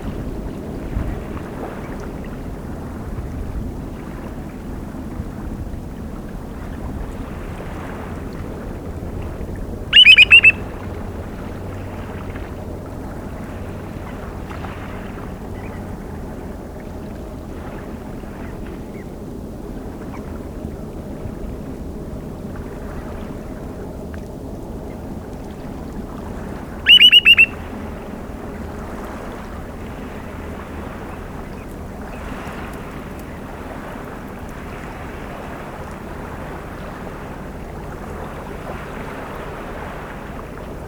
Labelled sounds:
Terek Sandpiper (Xenus cinereus)
- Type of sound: call